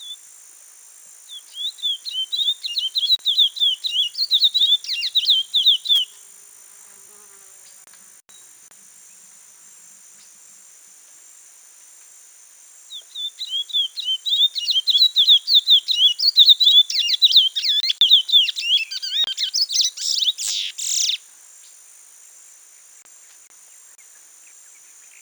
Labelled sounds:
Chestnut-bellied Seed Finch (Sporophila angolensis)